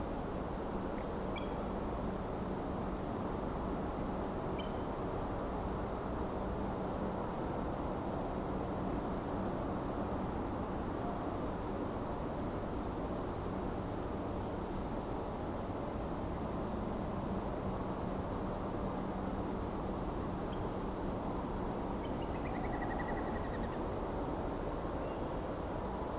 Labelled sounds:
Little Grebe (Tachybaptus ruficollis)
- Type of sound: nocturnal flight call
- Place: Mouroux, Seine-et-Marne, Île-de-France, France
- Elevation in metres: 140
- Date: 2023-03-21 02:30